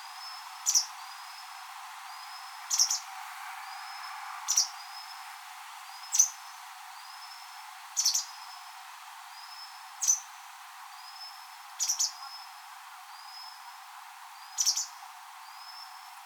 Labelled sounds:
White Wagtail (Motacilla alba)
- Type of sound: call